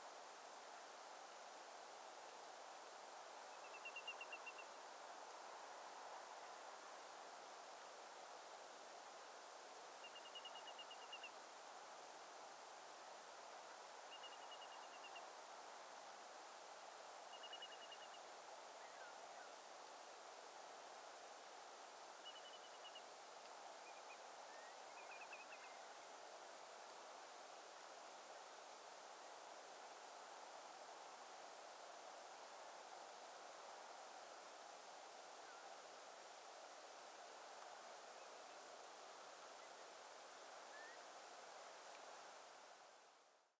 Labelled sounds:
Eurasian Whimbrel (Numenius phaeopus)
- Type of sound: nocturnal flight call